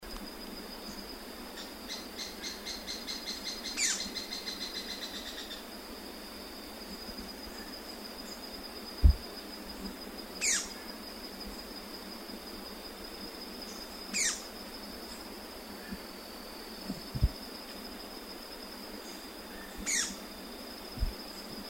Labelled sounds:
Buff-browed Foliage-gleaner (Syndactyla rufosuperciliata)
- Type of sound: call, song
- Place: FLONA da Ipanema, Ipero, Brazil
- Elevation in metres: 550
- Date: 2011-05-28 08:30